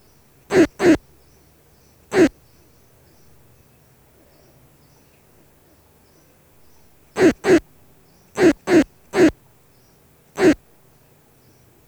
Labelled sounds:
Poecilimon luschani
- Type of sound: calling song